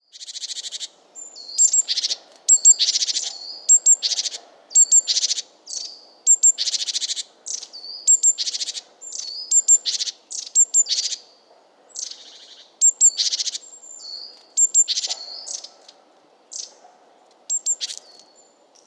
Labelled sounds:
Great Tit (Parus major)
- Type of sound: song
- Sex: male
- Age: adult
- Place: Xinzo, Brión, A Coruña, Galicia, Spain
- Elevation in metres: 100
- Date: 2024-03-25 11:00
- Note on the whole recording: SNR 50(ISO/ITU)